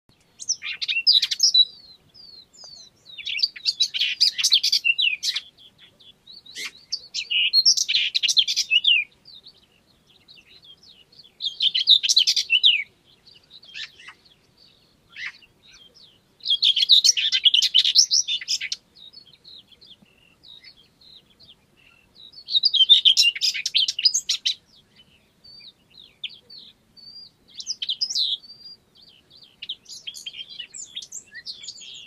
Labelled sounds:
Common Whitethroat (Curruca communis)
- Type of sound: song
- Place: Oder-Spree (near Tauche), Brandenburg, Germany
- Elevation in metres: 60
- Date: 2015-06-13 06:25